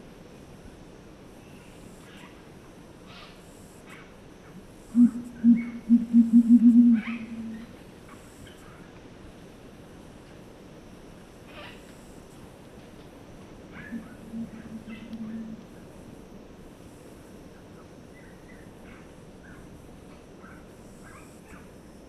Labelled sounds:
Goliath Imperial Pigeon (Ducula goliath)
- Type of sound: song